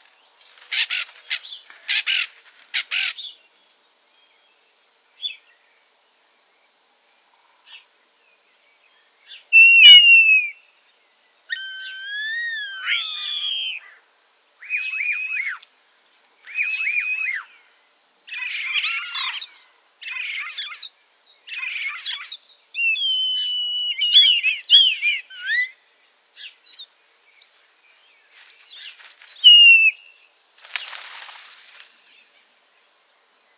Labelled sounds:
Common Starling (Sturnus vulgaris)